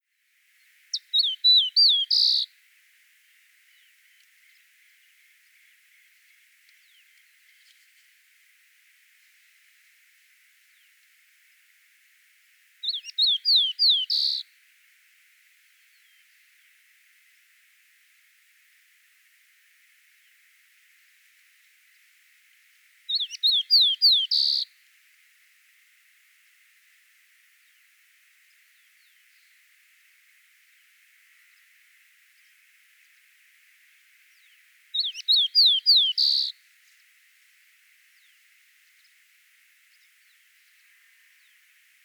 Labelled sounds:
Rufous-collared Sparrow (Zonotrichia capensis)
- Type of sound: song
- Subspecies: australis
- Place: Termas del Flaco, Colchagua, VI Región, Chile
- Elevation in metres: 2400
- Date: 2017-01-17 06:00
- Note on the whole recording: _DSC3894 - chincol australis Clip de video Zonotrichia capensis australis